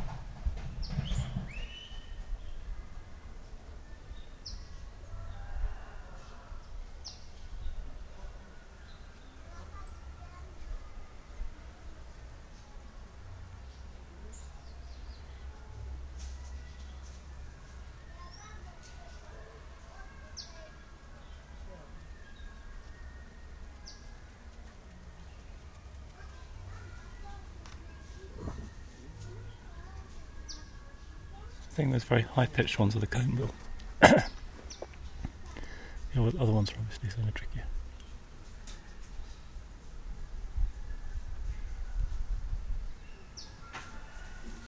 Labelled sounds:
Rufous-collared Sparrow (Zonotrichia capensis)
- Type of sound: call